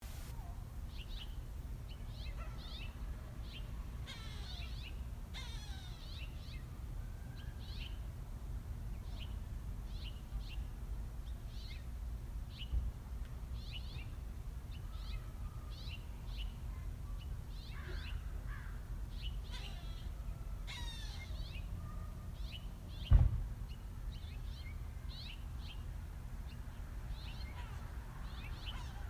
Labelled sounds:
Cooper's Hawk (Accipiter cooperii)
- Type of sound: call
- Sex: female
- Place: Yerington, Lyon County, Nevada, United States
- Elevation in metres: 1300
- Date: 2016-06-16 10:00
- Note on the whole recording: Initially seen getting chased by an American Crow, landed in a nearby tree about 50' away and began feeding on a small bird it had just caught. It would take a food rips from the bird and then lift its head and make these calls (first heard at 0:04), typically two at a time. After the AMCR abandoned the initial chase another Cooper's Hawk (presumably a male based on the size difference with the bird in the recording) came in from a perpendicular flight path and flew with the bird in the recording into the tree. The male then sat at the top of the tree while the female fed and after a few minutes took off and flew in the opposite direction from which it had come